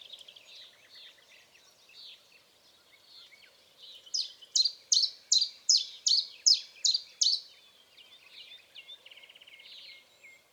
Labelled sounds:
Common Chiffchaff (Phylloscopus collybita)
- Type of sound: song